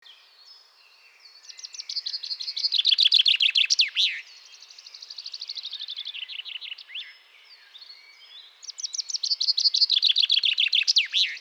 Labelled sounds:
Common Chaffinch (Fringilla coelebs)
- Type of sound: song
- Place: Val-Maravel, Drome, Rhone-Alpes, France
- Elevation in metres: 1200
- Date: 2013-06-16 07:00